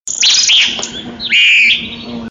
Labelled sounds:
Pacific Elaenia (Myiopagis subplacens)
- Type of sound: song
- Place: Parque Nacional Cerros de Amotape - Tumbes, Peru
- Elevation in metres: 250
- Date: 2007-01-02 07:00